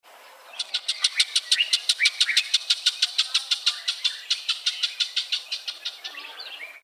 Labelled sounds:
Grey-headed Kingfisher (Halcyon leucocephala)
- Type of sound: flight call
- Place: Paraa, Murchinson Falls National Park, NW Uganda, Uganda
- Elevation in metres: 650
- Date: 2015-03-12 07:00